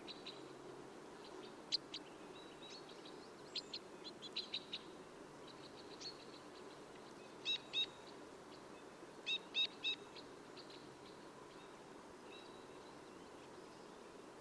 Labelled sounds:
Two-barred Crossbill (Loxia leucoptera)
- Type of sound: call